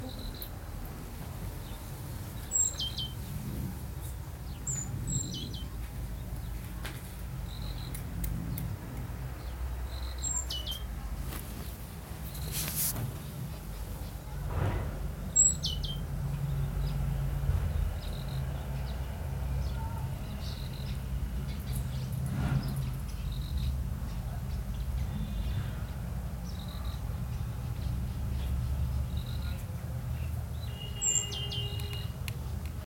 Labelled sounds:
Green-backed Tit (Parus monticolus)
- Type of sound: song
- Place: Bhimtal, Nainital, Uttarakhand, India
- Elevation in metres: 1300
- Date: 2018-10-16 10:30
- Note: Looking out of the guest house window and suddenly heard the sound. Soon, a pair flew into sight into a bush and kept calling